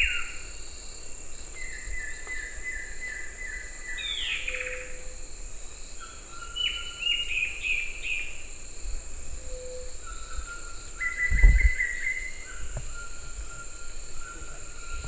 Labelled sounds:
Lawrence's Thrush (Turdus lawrencii)